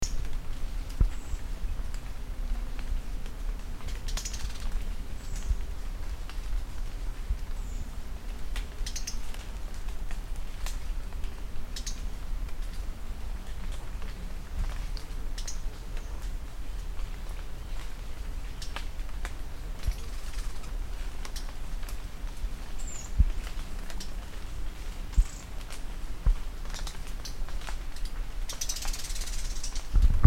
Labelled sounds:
Lompobattang Flycatcher (Ficedula bonthaina)
- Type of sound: call, song, maybe song ?
- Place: Montane forest near Malino city, South Sulawesi, Indonesia
- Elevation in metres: 1170
- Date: 2008-12-28